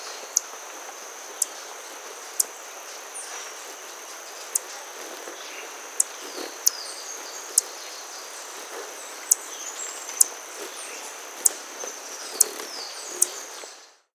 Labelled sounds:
White-necked Jacobin (Florisuga mellivora)
- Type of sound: flight call
- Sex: male
- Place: Septimo Paraiso, Mindo, Pichincha, Ecuador
- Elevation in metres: 1400
- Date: 2017-09-22 14:30